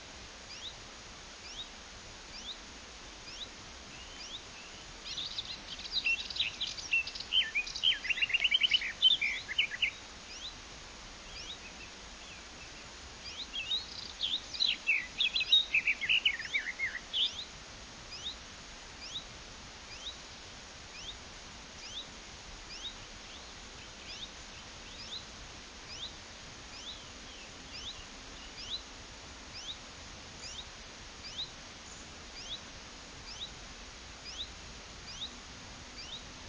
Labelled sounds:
Garden Warbler (Sylvia borin)
- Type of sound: song